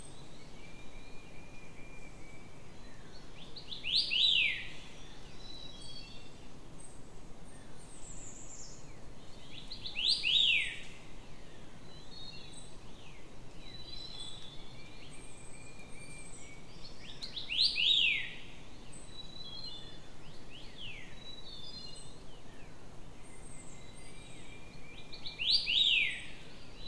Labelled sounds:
Rusty Laughingthrush (Pterorhinus poecilorhynchus)
- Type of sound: song
- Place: Xiulin Township, Hualien County, Taiwan
- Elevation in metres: 2100
- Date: 2021-04-16 06:00